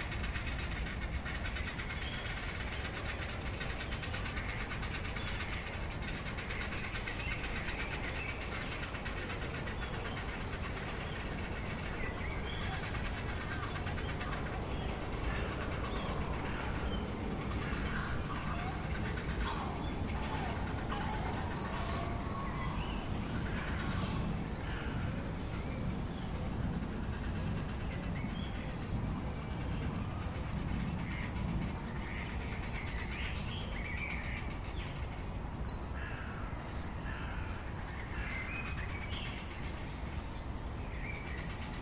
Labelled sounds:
Grey Heron (Ardea cinerea)